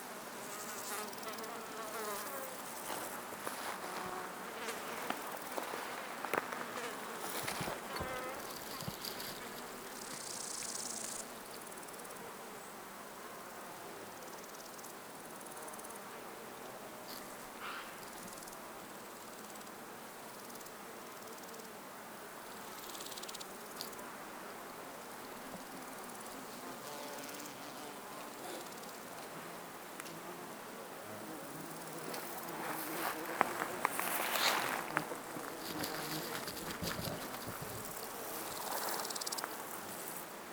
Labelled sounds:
Iberian Field Grasshopper (Chorthippus jacobsi)
- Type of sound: calling song